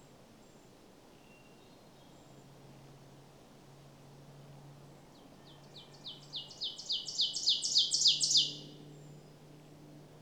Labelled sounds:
Ovenbird (Seiurus aurocapilla)
- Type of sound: song